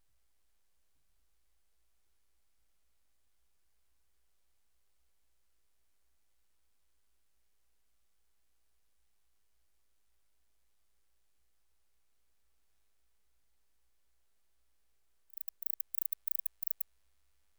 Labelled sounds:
Balkan Saw Bush-cricket (Barbitistes yersini)
- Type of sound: calling song